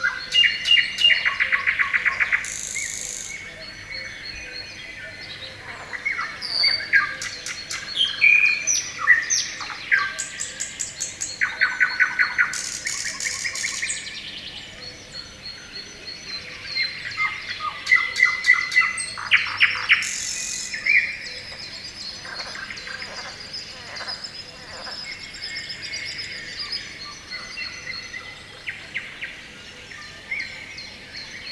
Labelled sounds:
Thrush Nightingale (Luscinia luscinia)
- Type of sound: song